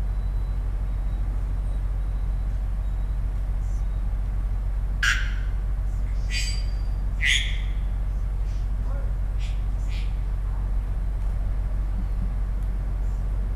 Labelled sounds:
Three-wattled Bellbird (Procnias tricarunculatus)
- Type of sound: song